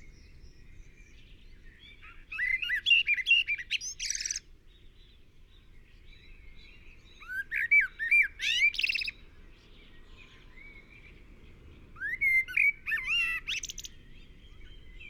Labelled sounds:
Common Blackbird (Turdus merula)
- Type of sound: song